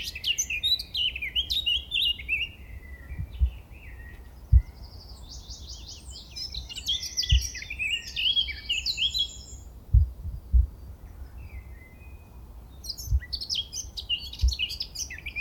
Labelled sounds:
Eurasian Blackcap (Sylvia atricapilla)
- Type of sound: song